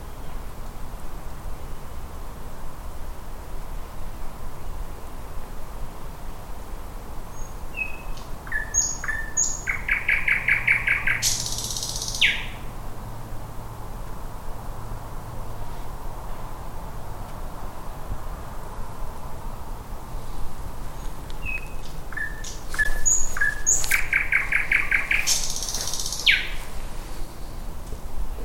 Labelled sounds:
Thrush Nightingale (Luscinia luscinia)
- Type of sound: song